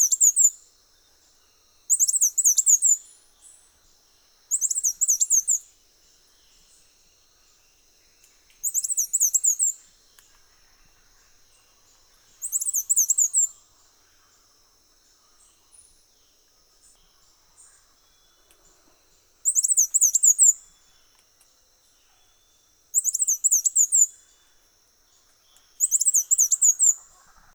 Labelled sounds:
Pale-tailed Barbthroat (Threnetes leucurus)
- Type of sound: song